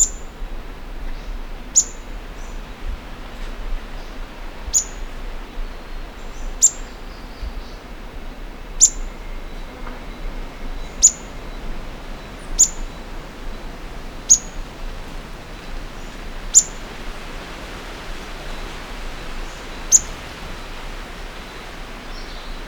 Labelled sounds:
Plain Xenops (Xenops minutus)
- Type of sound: call